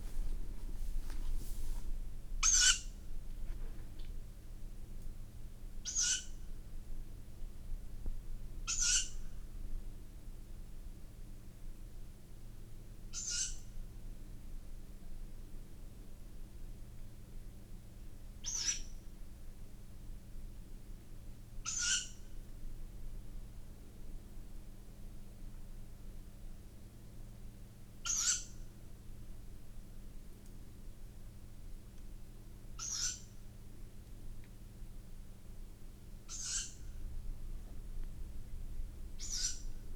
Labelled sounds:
Tawny Owl (Strix aluco)
- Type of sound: call
- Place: Ryedale District (near Helperthorpe), North Yorkshire, England, United Kingdom
- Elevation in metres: 80
- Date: 2012-07-12 23:27